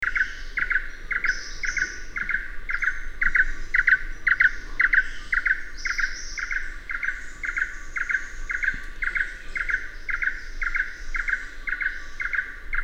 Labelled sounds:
Blue-eared Barbet (Psilopogon duvaucelii)
- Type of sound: song
- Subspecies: orientalis
- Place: Cát Tiên National Park, Tân Phú, Dong Nai, Vietnam
- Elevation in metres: 140
- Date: 2017-02-04 09:24